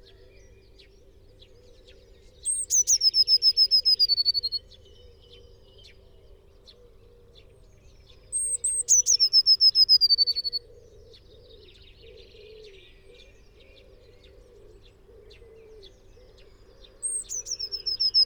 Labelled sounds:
Eurasian Blue Tit (Cyanistes caeruleus)
- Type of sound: song